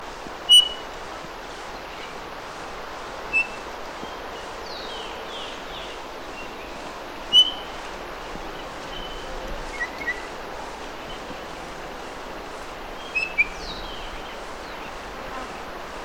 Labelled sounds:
Yellow Oriole (Icterus nigrogularis)
- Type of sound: song
- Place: Foothills of Serrania de San Luis, Falcon, Venezuela
- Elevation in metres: 50
- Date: 1997-07-06 16:00
- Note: ID certainty 100%. (Archiv. tape 60 side B track 30 seq. A)